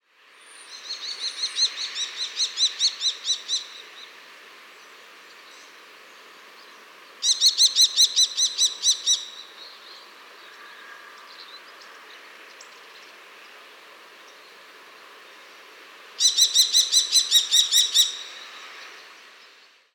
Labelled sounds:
Common Kestrel (Falco tinnunculus)
- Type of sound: flight call
- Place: Bardanac (near Pessac), Gironde, Nouvelle-Aquitaine, France
- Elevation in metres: 30
- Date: 2021-09-13 07:30